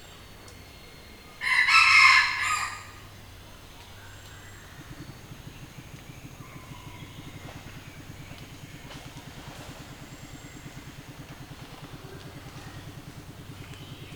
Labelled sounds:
Red Junglefowl (Gallus gallus)
- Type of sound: alarm call